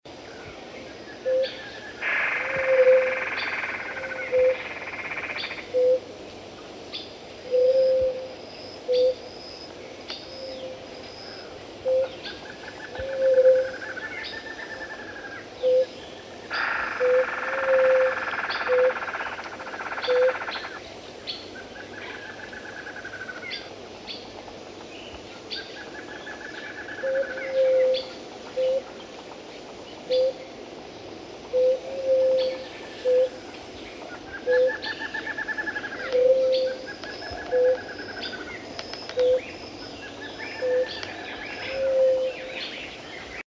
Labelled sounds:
Blue Ground Dove (Claravis pretiosa)
- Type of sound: song
- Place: Rio Itaueiras, Estreito, Maranhão, Brazil
- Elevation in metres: 150
- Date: 2004-05-06 9:02
- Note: DCB 475-1Ab